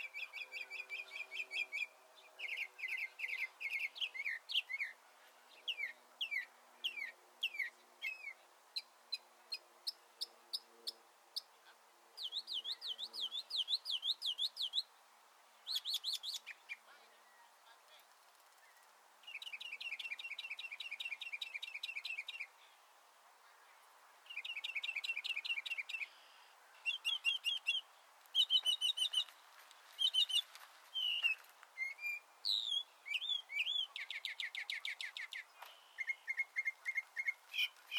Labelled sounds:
Northern Mockingbird (Mimus polyglottos)